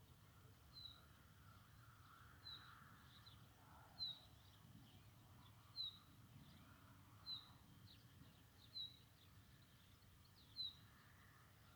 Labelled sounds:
Common Chaffinch (Fringilla coelebs)
- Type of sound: call